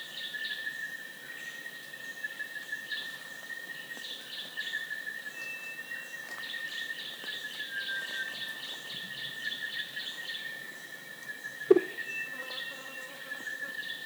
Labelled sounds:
Green-breasted Pitta (Pitta reichenowi)
- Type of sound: flight call